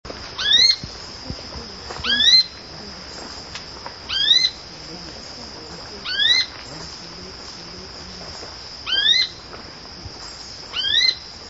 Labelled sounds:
Rufous Spinetail (Synallaxis unirufa)